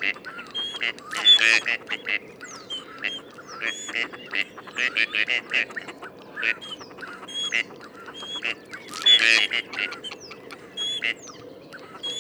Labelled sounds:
Gadwall (Mareca strepera)